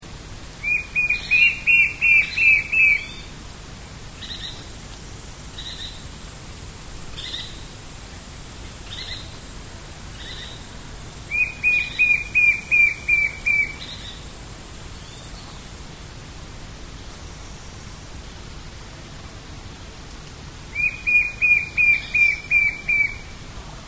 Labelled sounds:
White-shouldered Fire-eye (Pyriglena leucoptera)
- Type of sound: song
- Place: Parque do Zizo, Sao Paulo State, Brazil
- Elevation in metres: 630
- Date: 2005-11-23 12:00
- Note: duetting pair